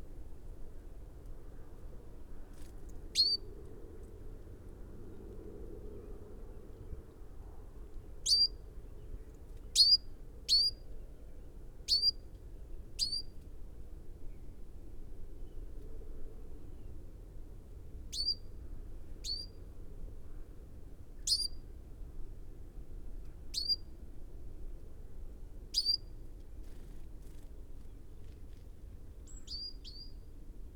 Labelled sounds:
Great Tit (Parus major)
- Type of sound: call